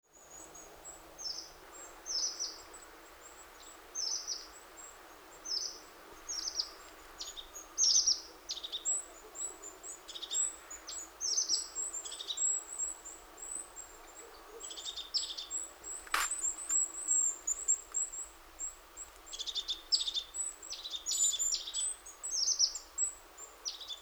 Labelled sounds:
European Crested Tit (Lophophanes cristatus)
- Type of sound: call
- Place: Gmina Lipowiec Kościelny, mławski, mazowieckie, Poland
- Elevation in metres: 170
- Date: 2017-02-05 10:30